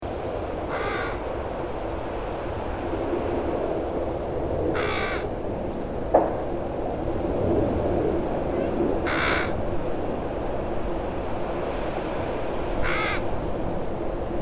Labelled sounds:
Carrion Crow (Corvus corone)
- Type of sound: call
- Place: Netherlands Harstenhoek, Meijendel, Den Haag, Netherlands
- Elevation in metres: 0
- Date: 2010-04-11 13:00